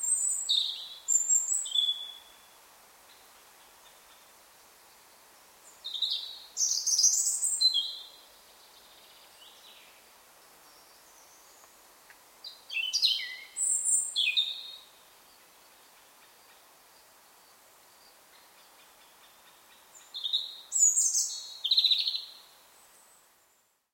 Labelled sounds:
European Robin (Erithacus rubecula)
- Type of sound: song